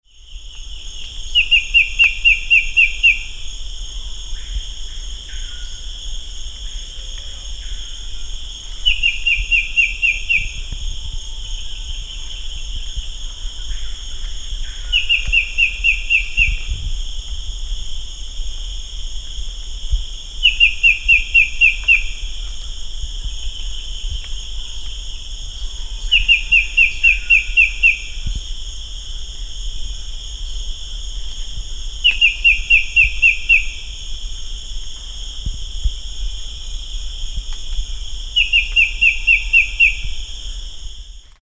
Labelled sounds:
Black-headed Antbird (Percnostola rufifrons)
- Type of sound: song
- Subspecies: jensoni
- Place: Sabalillo, Loreto, Peru
- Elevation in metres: 100
- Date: 2009-04-28 7:30